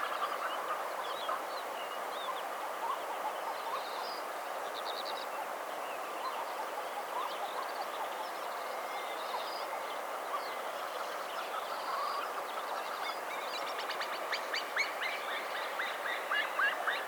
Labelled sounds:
Altai Snowcock (Tetraogallus altaicus)